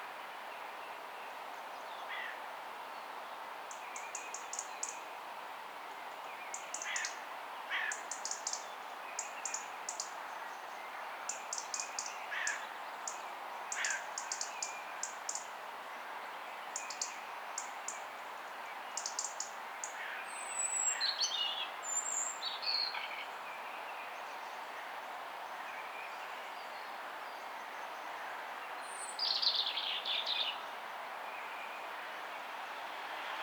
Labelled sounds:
European Robin (Erithacus rubecula)
- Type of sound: call, song
- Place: Gemeinde Schlins (near Schlins), Feldkirch, Vorarlberg, Austria
- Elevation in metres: 550
- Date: 2021-02-18 07:00
- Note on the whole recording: at dawn, frosty morning, first some calls, then singing, in the background another Robin singing, at (1:25) a Blackbird calling